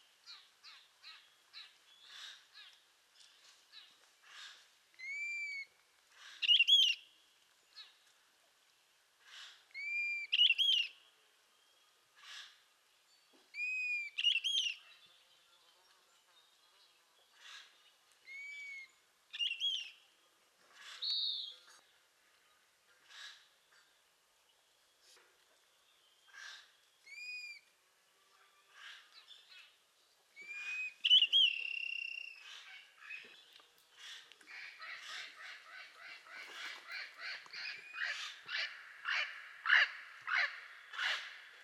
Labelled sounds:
Dusky-capped Flycatcher (Myiarchus tuberculifer)